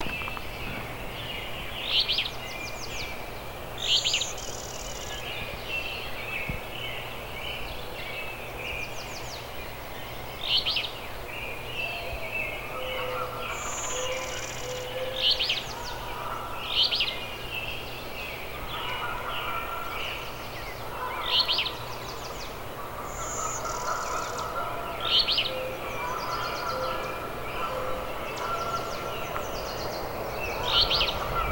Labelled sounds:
Alder Flycatcher (Empidonax alnorum)
- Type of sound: song
- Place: Michigan, Port Huron SGA, United States
- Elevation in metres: 210
- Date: 2007-05-20